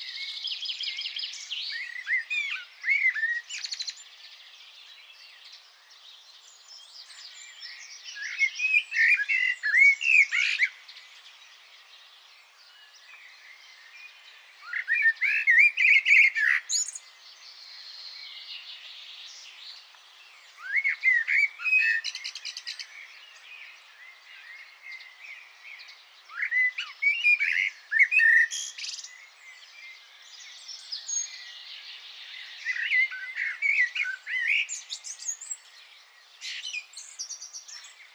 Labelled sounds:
Common Blackbird (Turdus merula)
- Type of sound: song